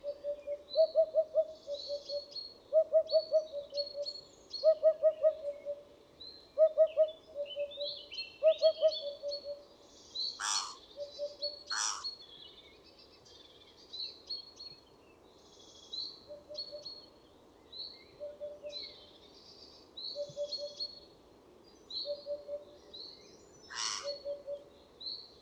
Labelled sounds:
Eurasian Hoopoe (Upupa epops)
- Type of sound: call, raspy call, song
- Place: Fontainebleau, Seine-et-Marne, Île-de-France, France
- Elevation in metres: 130
- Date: 2020-05-18 06:00